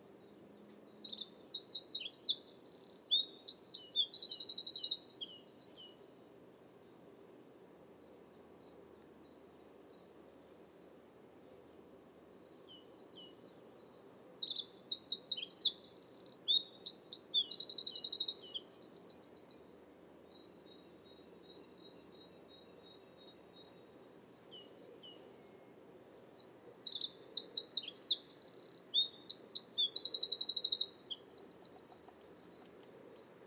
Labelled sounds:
Eurasian Wren (Troglodytes troglodytes)
- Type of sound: song